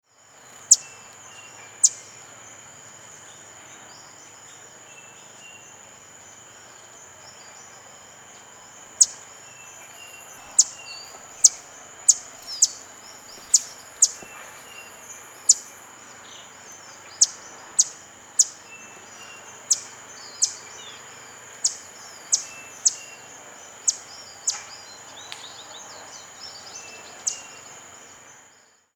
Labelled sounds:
American Redstart (Setophaga ruticilla)
- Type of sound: call by a female
- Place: Bolivar, el pauji, Venezuela
- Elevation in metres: 900
- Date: 2010-12-05